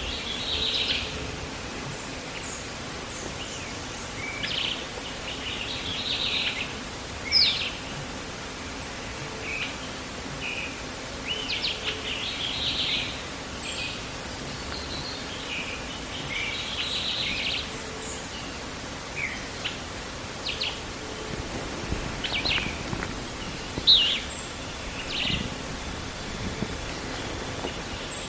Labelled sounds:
Greenish Elaenia (Myiopagis viridicata)
- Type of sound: calls